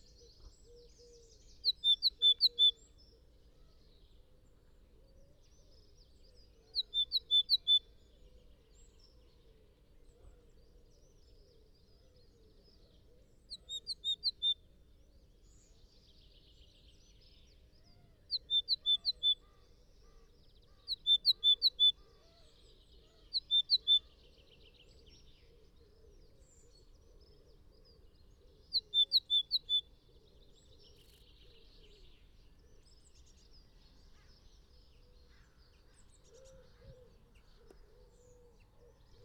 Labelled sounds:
Great Tit (Parus major)